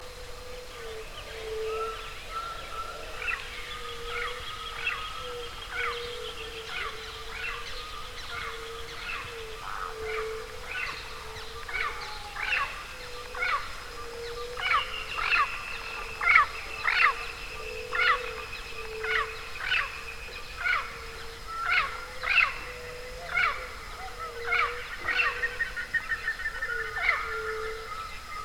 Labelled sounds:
Turquoise-fronted Amazon (Amazona aestiva)
- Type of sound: ID certainty 95%. (Archiv. tape 378 side B track 13 seq. A)